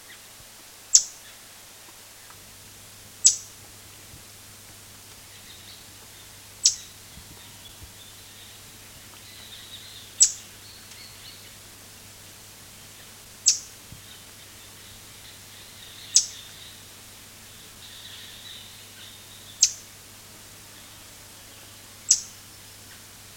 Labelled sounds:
Pygmy Cupwing (Pnoepyga pusilla)
- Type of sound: call